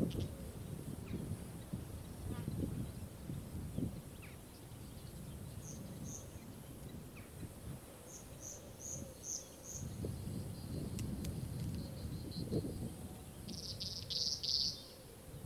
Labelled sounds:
Cyprus Wheatear (Oenanthe cypriaca)